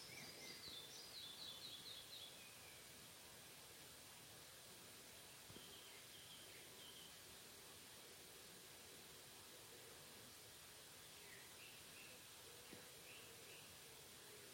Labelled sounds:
Red-breasted Flycatcher (Ficedula parva)
- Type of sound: song